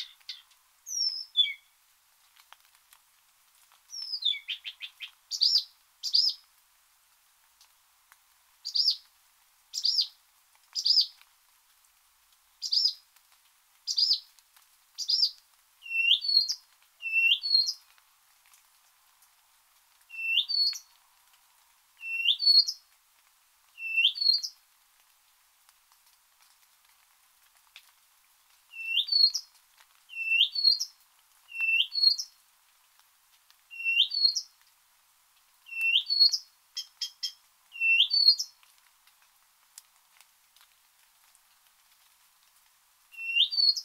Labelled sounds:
Blyth's Reed Warbler (Acrocephalus dumetorum)